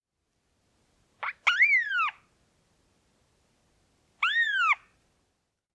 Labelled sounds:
Siberian Jay (Perisoreus infaustus)
- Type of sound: call, whistling call
- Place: Stor-Bränntjärnmyran, Vindeln Municipality, Västerbottens län, Sweden
- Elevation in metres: 220
- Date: 2020-11-11 09:00